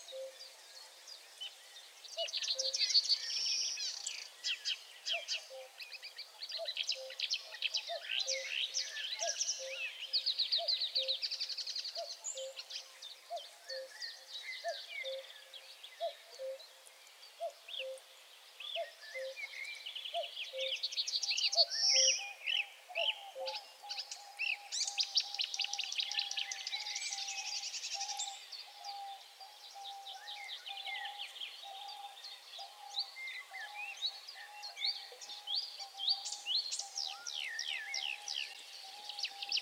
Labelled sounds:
Yellowhammer (Emberiza citrinella)